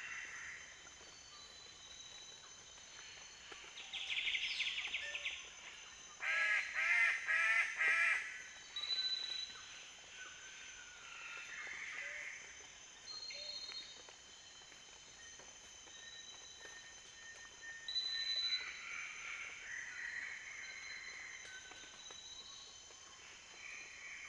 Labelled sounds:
Standardwing (Semioptera wallacii)
- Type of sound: song